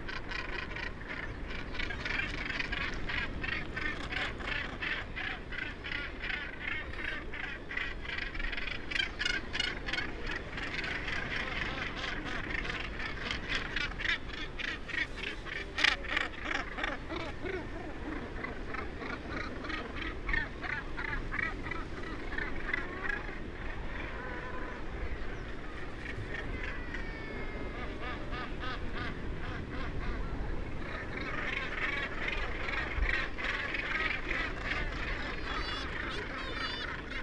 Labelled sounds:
Northern Gannet (Morus bassanus)